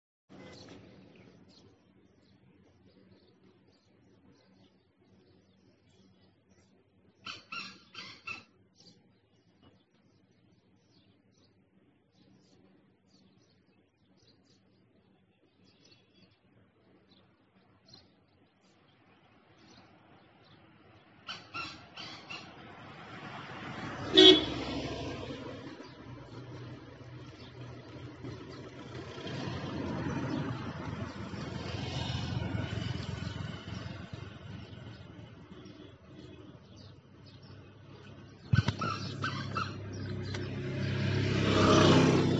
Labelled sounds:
Grey Junglefowl (Gallus sonneratii)
- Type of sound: call
- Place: Aravenu, Nilgiris, Tamil Nadu, India
- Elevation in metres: 1800
- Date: 2022-05-01 01:30